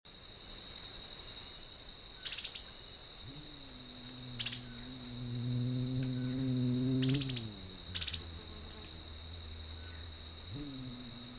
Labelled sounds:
Grey-bellied Antbird (Ammonastes pelzelni)
- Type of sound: song
- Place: PNN Chiribiquete, sararamano, Colombia
- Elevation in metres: 350
- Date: 2000-01-04